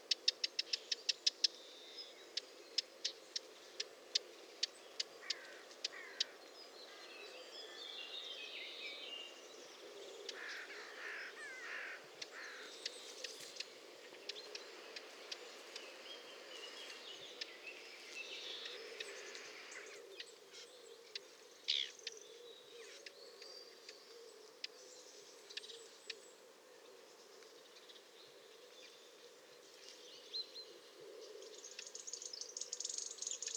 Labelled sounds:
Common Grasshopper Warbler (Locustella naevia)